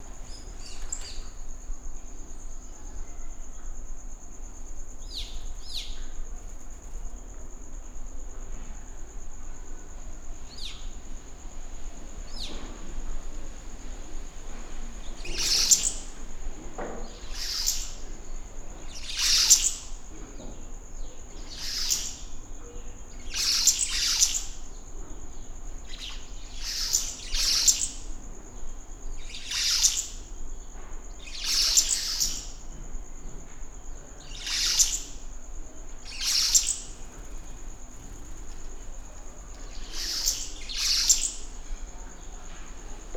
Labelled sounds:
Mascarene Martin (Phedina borbonica)
- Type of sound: call, song
- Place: Ambanja, Diana, Antsiranana Province, Madagascar
- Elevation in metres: 50
- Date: 2020-11-27 08:25
- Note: Recording made inside of a garage, giving weird acoustics